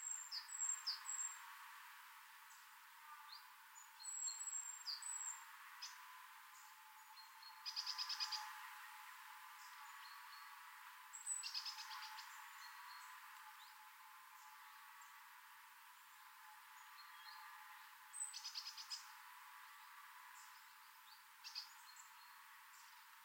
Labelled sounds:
Eurasian Wren (Troglodytes troglodytes)